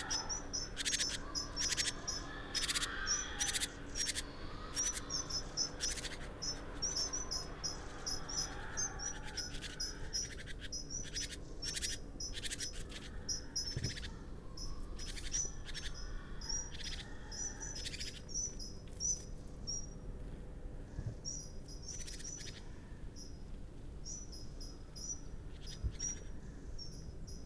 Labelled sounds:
Great Tit (Parus major)
- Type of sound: call